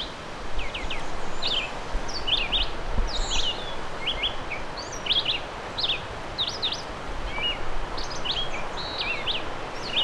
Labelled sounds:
Red-eyed Vireo (Vireo olivaceus)
- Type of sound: song